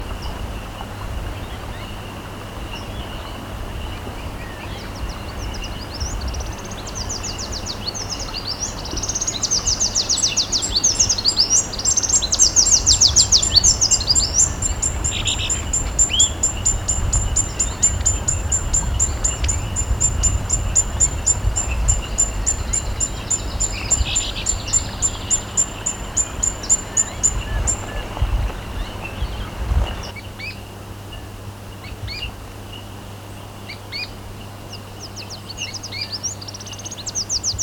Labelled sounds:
Spectacled Whitestart (Myioborus melanocephalus)
- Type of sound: song
- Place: Paucartambo, Manu Road (c. 2500 m asl), Peru
- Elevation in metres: 2500
- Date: 2001-10-20 05:30
- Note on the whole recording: Recording (but not sound of interest) edited. two bursts of song. Habitat: Montane forest (>1000 m asl), Roadside, Scrub. Ref: CR02A260